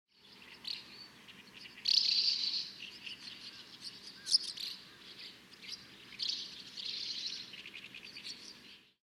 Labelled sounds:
Asian House Martin (Delichon dasypus)
- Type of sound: call
- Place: Lake Inba Numa, Narita, Japan
- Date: 2015-05-17 6:00
- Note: Calls near nests under a bridge